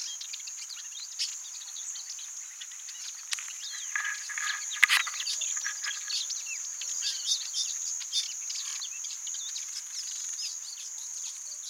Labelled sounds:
Eastern Olivaceous Warbler (Iduna pallida)
- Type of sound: song